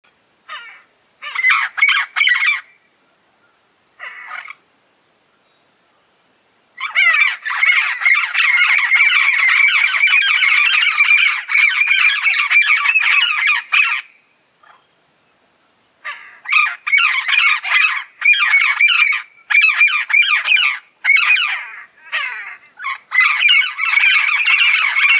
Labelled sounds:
Yellow-faced Parrot (Alipiopsitta xanthops)
- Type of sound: song
- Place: Santa Rita do Novo Destino, Goiás, Chácara Jayrson, Brazil
- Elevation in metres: 500
- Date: 2018-11-15 5:56